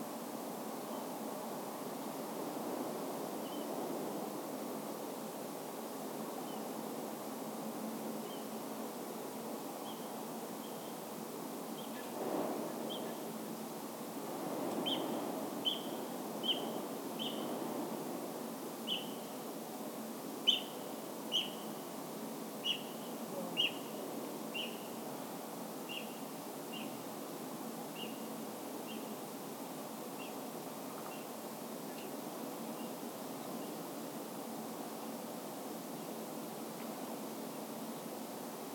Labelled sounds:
Eurasian Oystercatcher (Haematopus ostralegus)
- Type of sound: nocturnal flight call
- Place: Voorschoten, Voorschoten, Zuid-Holland, Netherlands
- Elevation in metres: 0
- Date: 2021-02-18 22:00
- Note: NFC. Amplified and filtered with high- and low-pass